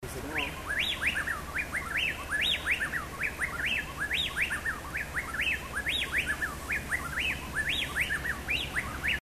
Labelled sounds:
Plain-tailed Wren (Pheugopedius euophrys)
- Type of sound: song
- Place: Macas, Morona-Santiago, Ecuador
- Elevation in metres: 1360
- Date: 2016-12-28 10:00